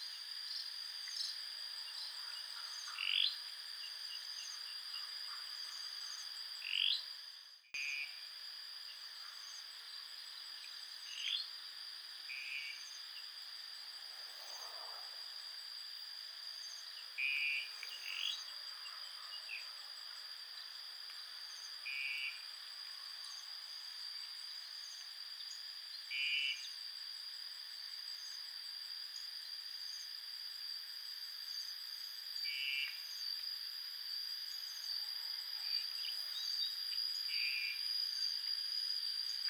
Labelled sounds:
Dark-necked Tailorbird (Orthotomus atrogularis)
- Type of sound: song